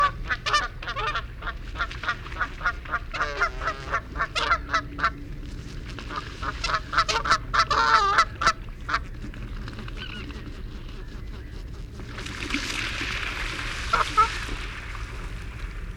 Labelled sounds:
Canada Goose (Branta canadensis)
- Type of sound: call
- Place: Suffolk Coastal District (near Gedgrave), Suffolk, England, United Kingdom
- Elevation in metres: 0
- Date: 2000-04-22
- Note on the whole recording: Canada goose calls ... Belpers Lagoon ... Havergate Island ... not filtered ... parabolic ... downloaded in mono ... background noise ... recorded mid morning